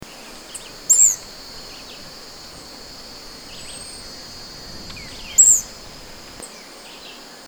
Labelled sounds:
Variegated Flycatcher (Empidonomus varius)
- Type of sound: canto
- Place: Parque das Trilhas, Guaramiranga-CE, Ceará, Brazil
- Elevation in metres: 880
- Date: 2016-02-25 12:10
- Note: habitat:Mata Úmida; recorder:Sony PCM-M10; microphone:Sennheiser ME-066; volume setting:5.; weather:Nublado